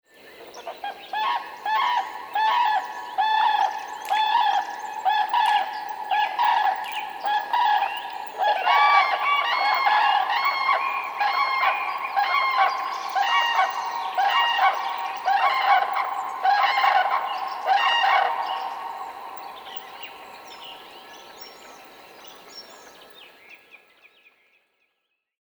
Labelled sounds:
Common Crane (Grus grus)
- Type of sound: duet, song
- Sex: female, male
- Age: adult
- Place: Gmina Bytnica (near Pliszka), Powiat krośnieński, Lubuskie, Poland
- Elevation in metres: 70
- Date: 2021-04-20 22:00
- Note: Sounds of duets of two pairs over the lake